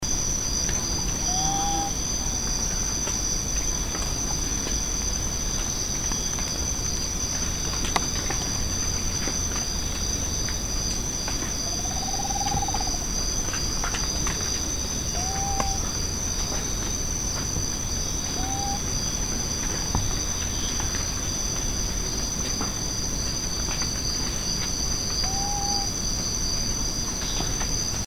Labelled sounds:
Choco Screech Owl (Megascops centralis)
- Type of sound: call, song
- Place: Pichincha: Río Guaycuyacu, Ecuador
- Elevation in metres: 500
- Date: 2016-11-03 18:25
- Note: Probably the same bird giving calls on XC,342225 (female?). Orchard